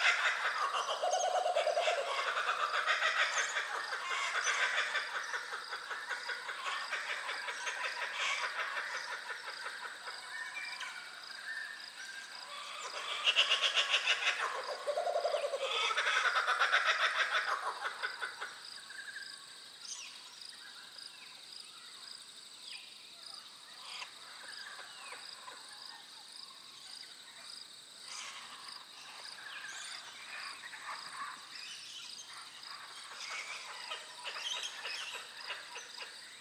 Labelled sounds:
Laughing Kookaburra (Dacelo novaeguineae)